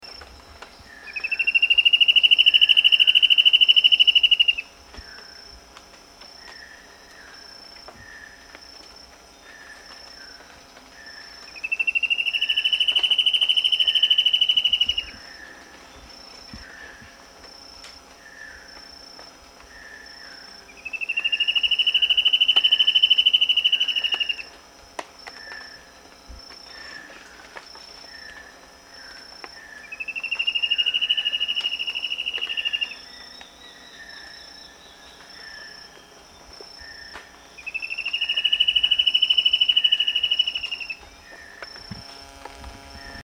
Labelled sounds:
Humaita Antbird (Myrmelastes humaythae)
- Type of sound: song
- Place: Canutama, Amazonas, Brazil
- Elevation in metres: 90
- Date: 2018-07-08 07:30